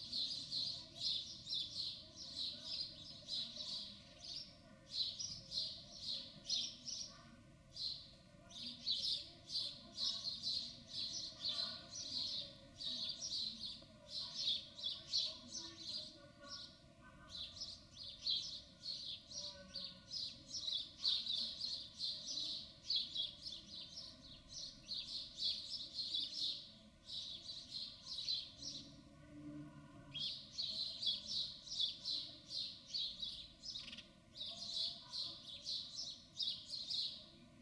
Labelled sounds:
House Sparrow (Passer domesticus)